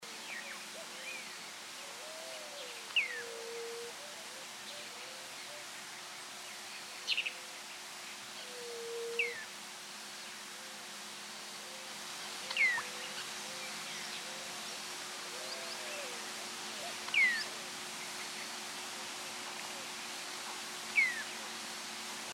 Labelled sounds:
Large Elaenia (Elaenia spectabilis)
- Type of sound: call
- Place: Rio Araguaia, Parque Estadual do Cantão, Pium, Tocantins, Brazil
- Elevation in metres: 160
- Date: 1999-08-29 6:36
- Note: DCB 268-1Ch